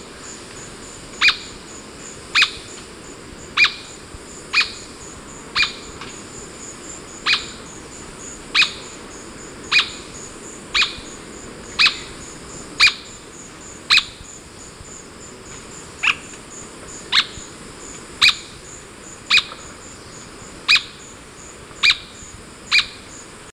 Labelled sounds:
Rusty-belted Tapaculo (Liosceles thoracicus)
- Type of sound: scold